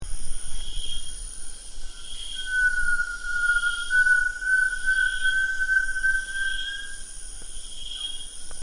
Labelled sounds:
Variegated Tinamou (Crypturellus variegatus)
- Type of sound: song
- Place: Cristalino Jungle Lodge, MT, Brazil
- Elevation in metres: 260
- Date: 2011-09-19 17:35
- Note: Brief fragment of song, recorded from the base of the old 50m tower in terra firme forest